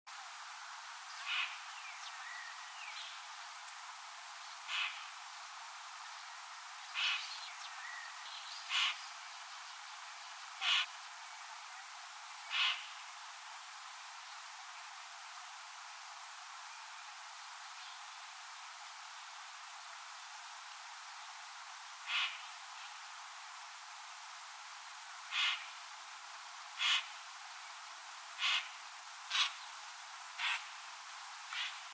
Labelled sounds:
Eurasian Hoopoe (Upupa epops)
- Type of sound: call, flight call
- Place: universidad pablo olavide, sevilla, andalucía, Spain
- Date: 2015-10-30
- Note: Al haber mucha gente en este lugar las abubillas de la zona son muy sociables. Este campus universitario es rico en naturaleza y aunque pequeño tiene todo un mosaico de hábitat naturales. Dispone de dos pequeñas lagunas temporales irrigadas por el Canal de los Presos, un pastizal abierto, un pequeño bosquete variado y un pinar, además de los edificios de la zona que también son hábitat potencial para algunas especies